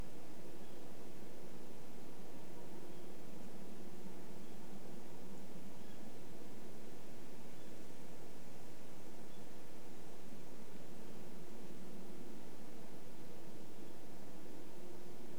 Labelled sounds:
Tawny Owl (Strix aluco)
- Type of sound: call, song
- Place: Beaumont-lès-Valence, Drôme, Auvergne-Rhône-Alpes, France
- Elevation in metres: 150
- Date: 2020-04-16 04:12